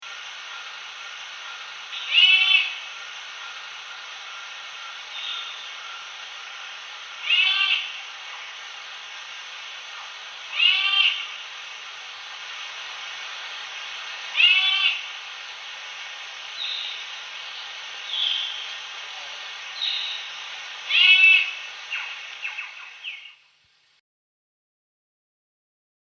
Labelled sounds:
Sri Lanka Grey Hornbill (Ocyceros gingalensis)
- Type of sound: ? call?
- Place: Sri Lanka